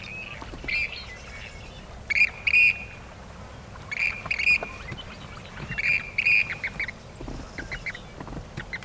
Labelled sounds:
Clark's Grebe (Aechmophorus clarkii)
- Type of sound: song
- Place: Sacramento NWR, Glenn County, California, United States
- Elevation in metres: 30
- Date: 2017-04-30 09:30